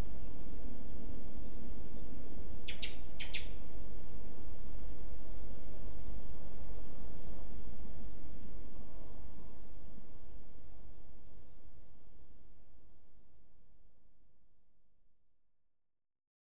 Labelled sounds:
Song Thrush (Turdus philomelos)
- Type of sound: song